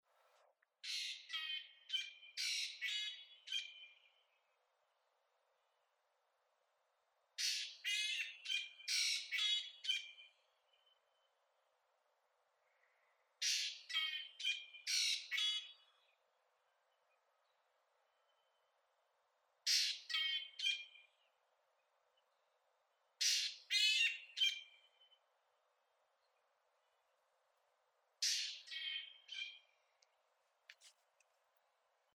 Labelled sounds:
Black Drongo (Dicrurus macrocercus)
- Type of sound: song
- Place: University of Chinese Academy of Science, Yanqi Lake Campus, Beijing, China
- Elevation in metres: 90
- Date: 2022-05-31 03:17